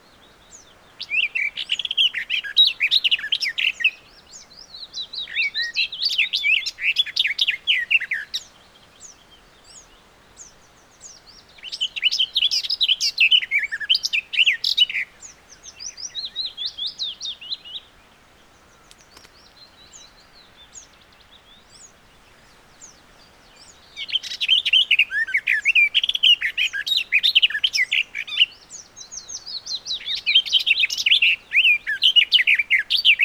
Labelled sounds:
Garden Warbler (Sylvia borin)